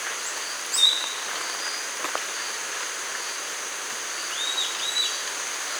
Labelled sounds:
Glossy-backed Becard (Pachyramphus surinamus)
- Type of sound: call
- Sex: male
- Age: adult
- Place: Linha C-1, Porto Velho-Humaità road, Rondônia, Brazil
- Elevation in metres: 90
- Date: 2023-09-30 09:30